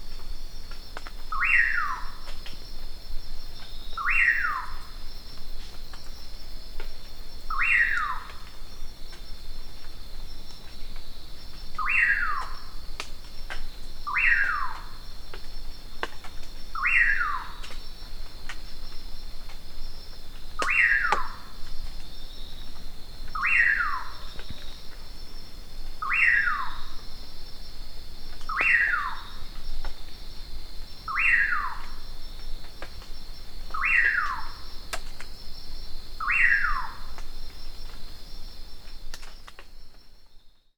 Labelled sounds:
Pauraque (Nyctidromus albicollis)
- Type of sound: song